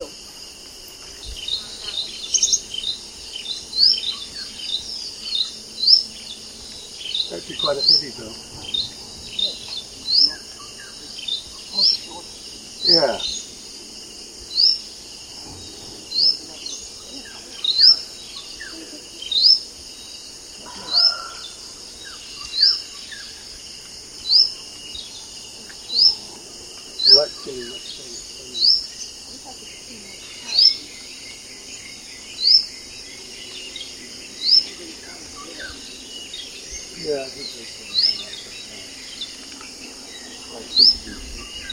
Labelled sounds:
Olive-backed Sunbird (Cinnyris jugularis)
- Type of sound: call
- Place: Rainforest Discovery Center, Forest Trail, Sepilok, Sandakan, Sabah, Malaysia
- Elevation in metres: 20
- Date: 2015-01-10 11:00